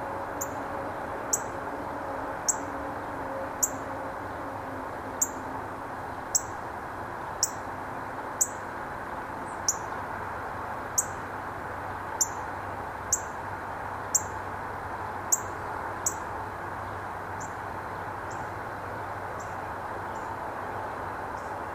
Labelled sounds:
Northern Cardinal (Cardinalis cardinalis)
- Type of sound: call